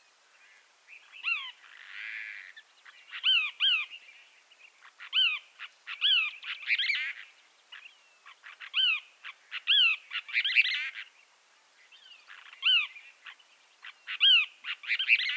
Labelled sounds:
Cassin's Kingbird (Tyrannus vociferans)